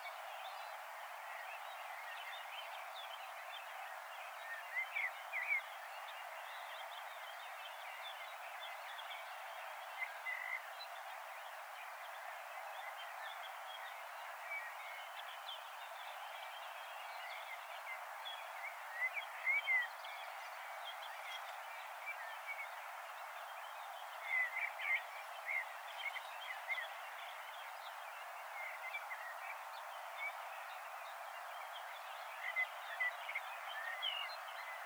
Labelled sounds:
Common Blackbird (Turdus merula)
- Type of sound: song